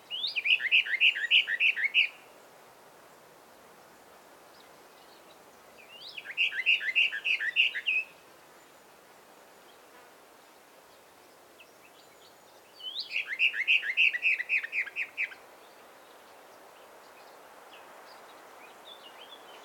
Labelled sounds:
Western Orphean Warbler (Curruca hortensis)
- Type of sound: song